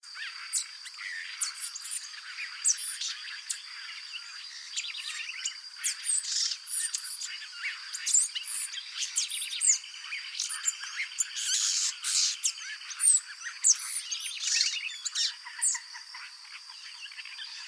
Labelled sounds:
Violaceous Euphonia (Euphonia violacea)
- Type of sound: song
- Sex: male
- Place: Reserva Ecológica de Guapi Açu (REGUA), RJ, Brazil
- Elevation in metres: 30
- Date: 2015-09-12 11:00